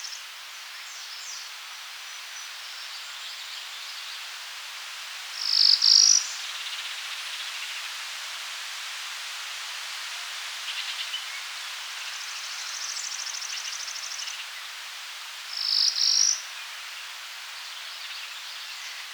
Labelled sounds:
Cerulean Warbler (Setophaga cerulea)
- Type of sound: song